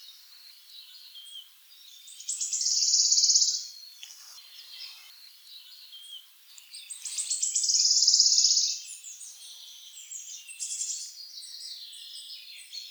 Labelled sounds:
Wood Warbler (Phylloscopus sibilatrix)
- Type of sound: song